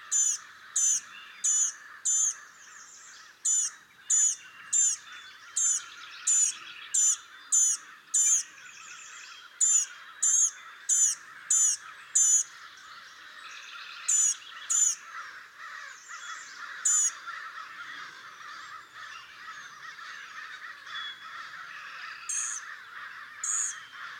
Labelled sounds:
Blue-grey Gnatcatcher (Polioptila caerulea)
- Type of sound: call